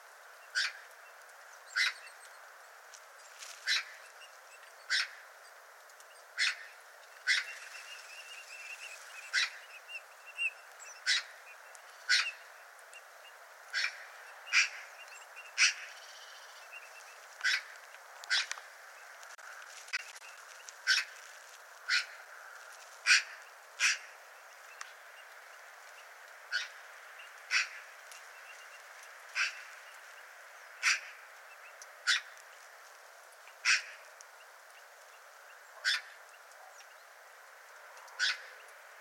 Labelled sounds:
Eurasian Magpie (Pica pica)
- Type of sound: call
- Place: Straumsbukta SNI, Norway
- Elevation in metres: 10
- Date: 2015-02-15 06:00